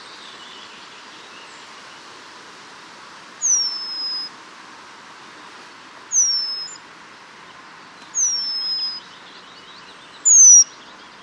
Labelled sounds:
Eurasian Penduline Tit (Remiz pendulinus)